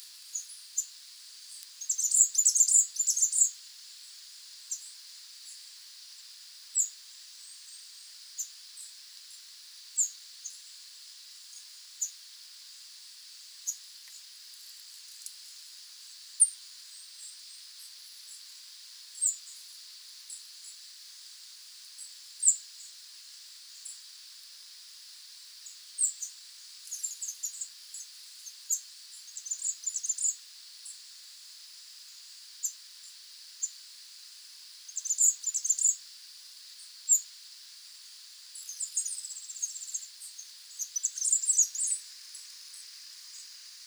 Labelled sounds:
Blue-capped Tanager (Sporathraupis cyanocephala)
- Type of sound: call, song, subsong
- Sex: male
- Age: adult
- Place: Sacramento Alto, La Paz, BO, Bolivia
- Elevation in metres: 2500
- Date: 2023-12-26 16:15